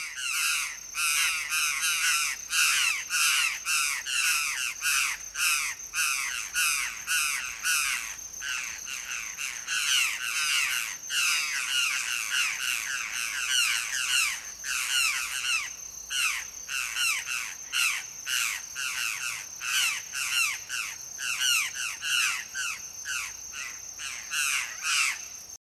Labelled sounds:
Curl-crested Jay (Cyanocorax cristatellus)
- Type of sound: alarm call
- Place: Porciúncula, Rio de Janeiro, Brazil
- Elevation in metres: 260
- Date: 2013-12-08 08:30
- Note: Six individuals viewed on an Atlantic Forest fragment